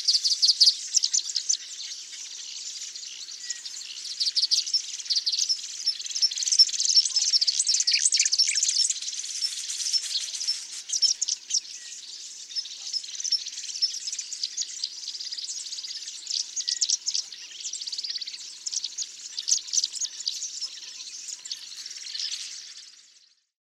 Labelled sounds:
Southern Red Bishop (Euplectes orix)
- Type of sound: call